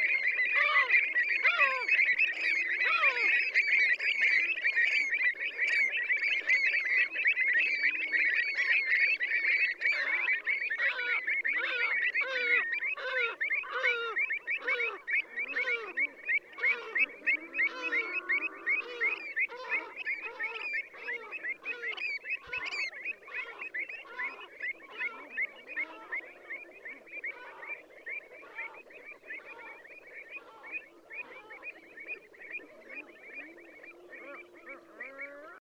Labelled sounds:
Pied Avocet (Recurvirostra avosetta)
- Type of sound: call